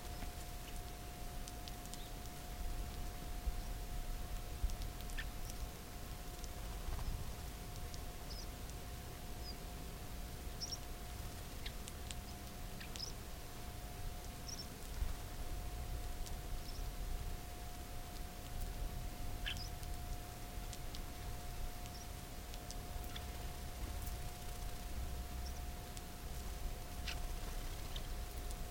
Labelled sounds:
Grey-crowned Rosy Finch (Leucosticte tephrocotis)
- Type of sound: call